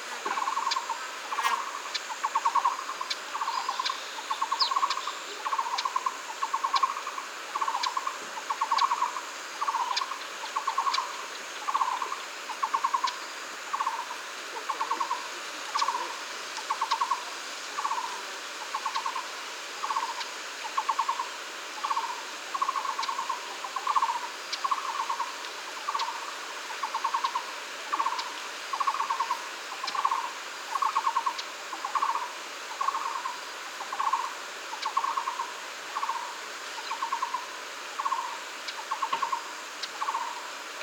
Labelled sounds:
Russet Sparrow (Passer cinnamomeus)
- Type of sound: call